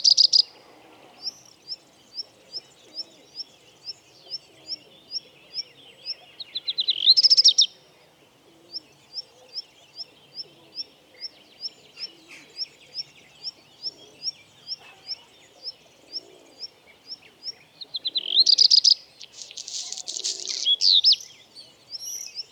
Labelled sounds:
Black Redstart (Phoenicurus ochruros)
- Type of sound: song